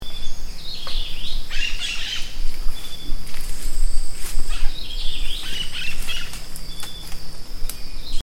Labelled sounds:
Scarlet-fronted Parakeet (Psittacara wagleri)
- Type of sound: flight call
- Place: Sabanalarga, Antioquia, Colombia
- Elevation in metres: 1000
- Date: 2017-06-15 10:00
- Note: A flock about 4 individuals flying above canopy in forest edge of premontane forest. They were feeding in a palm not ID. Recording distance was 20 meters